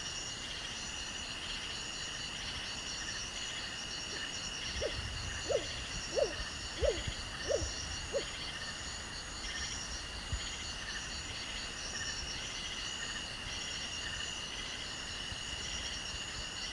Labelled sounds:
Mottled Owl (Strix virgata)
- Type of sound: song